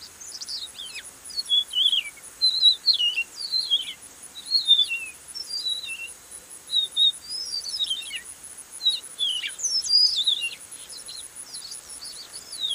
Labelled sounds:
Eastern Meadowlark (Sturnella magna)
- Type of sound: song